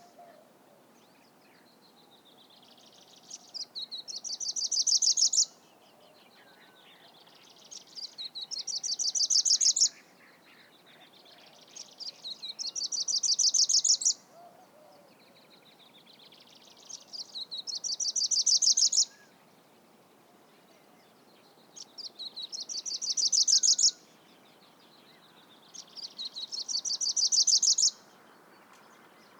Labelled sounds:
Grey-breasted Prinia (Prinia hodgsonii)
- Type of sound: song